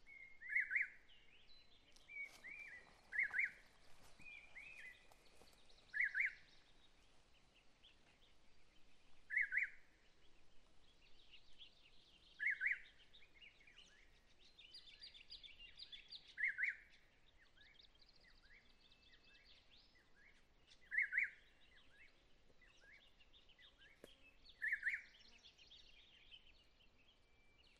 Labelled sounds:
Black-streaked Scimitar Babbler (Erythrogenys gravivox)
- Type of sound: call